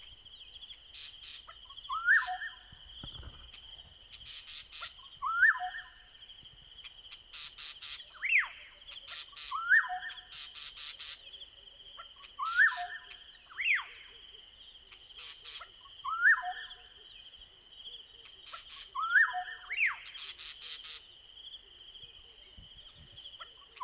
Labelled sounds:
Black-headed Oriole (Oriolus larvatus)
- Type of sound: song
- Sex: male
- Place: Oribi gorge, Kwazulu-Natal, South Africa
- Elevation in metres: 280
- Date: 2017-02-14 07:00